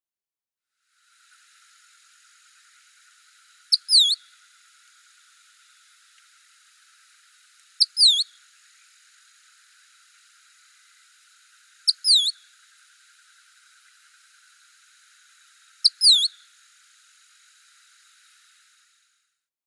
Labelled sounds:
Spot-tailed Nightjar (Hydropsalis maculicaudus)
- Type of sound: call, song
- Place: São José dos Campos, São Paulo, Brazil
- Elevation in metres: 550
- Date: 2011-09-01 20:00